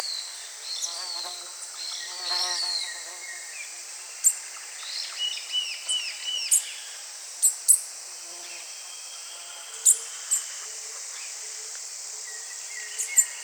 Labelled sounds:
Opal-crowned Tanager (Tangara callophrys)
- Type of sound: call
- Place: Sani Lodge, Sucumbíos, Ecuador
- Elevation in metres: 240
- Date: 2019-05-18 09:00
- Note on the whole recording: a group of 3 birds feeding in the canopy of a large ceiba tree, same inds. as XC475324